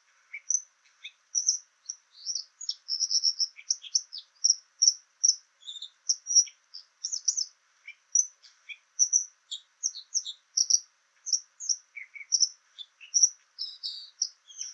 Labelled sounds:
White-throated Dipper (Cinclus cinclus)
- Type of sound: song